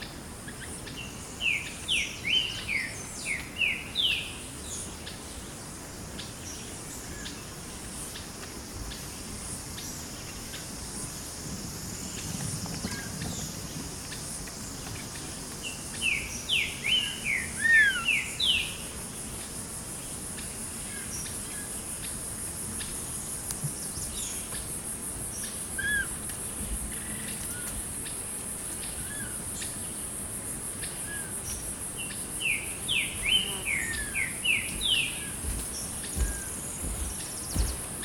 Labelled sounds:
Green-winged Saltator (Saltator similis)